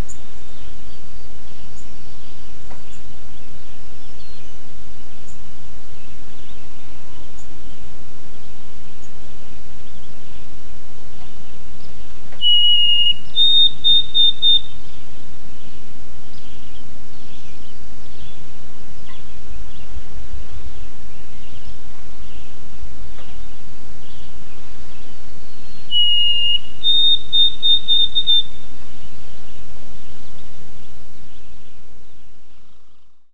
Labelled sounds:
White-throated Sparrow (Zonotrichia albicollis)